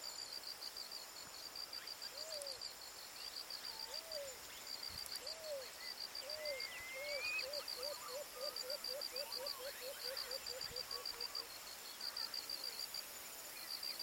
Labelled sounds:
Rose-crowned Fruit Dove (Ptilinopus regina)
- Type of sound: song
- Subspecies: roseipileum
- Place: Assalaino, Lautem, East Timor
- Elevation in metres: 480
- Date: 2013-04-14 17:30